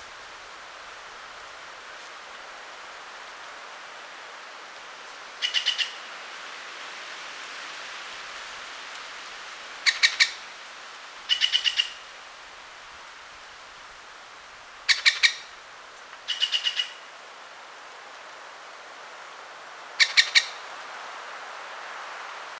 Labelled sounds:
Tufted Jay (Cyanocorax dickeyi)
- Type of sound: call